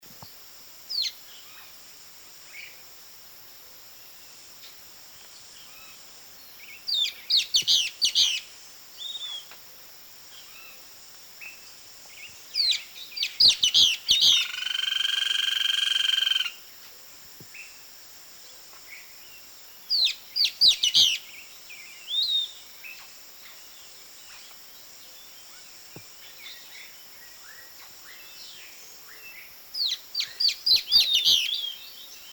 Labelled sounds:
Social Flycatcher (Myiozetetes similis)
- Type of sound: call, song
- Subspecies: texensis
- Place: Cockscomb Basin Jaguar Preserve, Dangriga Prov., Belize
- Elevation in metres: 70
- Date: 1994-03-16
- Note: Natural vocalizations from one bird